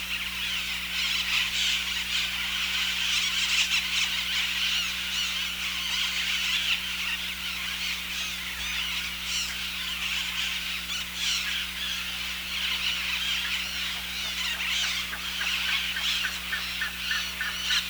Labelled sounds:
Blue-crowned Parakeet (Thectocercus acuticaudatus)
- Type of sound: flight call